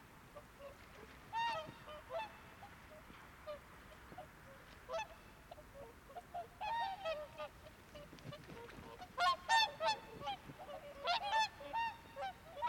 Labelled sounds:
Whooper Swan (Cygnus cygnus)
- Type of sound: call